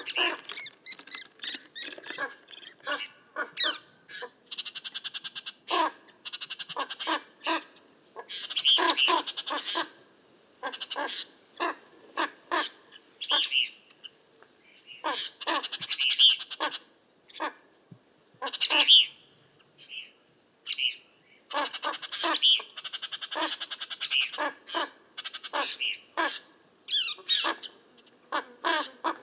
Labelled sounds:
Northern Raven (Corvus corax)